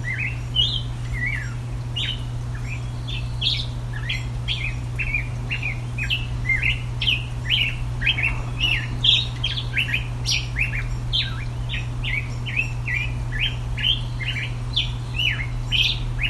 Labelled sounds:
Black-headed Grosbeak (Pheucticus melanocephalus)
- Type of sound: song